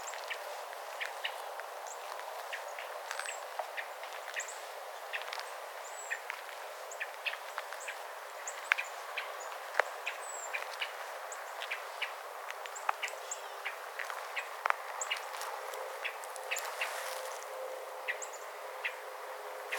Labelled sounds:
Hermit Thrush (Catharus guttatus)